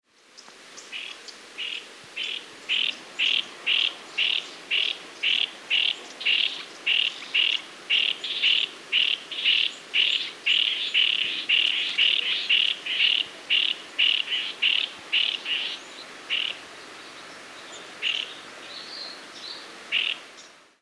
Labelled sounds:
Yellow-breasted Apalis (Apalis flavida)
- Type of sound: song
- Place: Mjejane Private Game Reserve, Hectorspruit, Mpumalanga, South Africa
- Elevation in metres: 220
- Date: 2017-07-06 09:00
- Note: A pair moving through the mid-levels of riverine bush